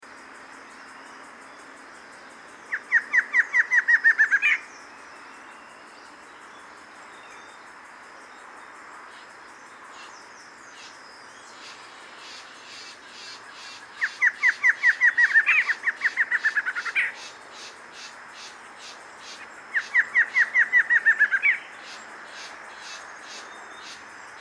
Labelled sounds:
Barred Antshrike (Thamnophilus doliatus)
- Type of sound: song
- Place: Margem do Rio Turvo, Olímpia, São Paulo, Brazil
- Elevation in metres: 480
- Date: 2018-01-20 10:03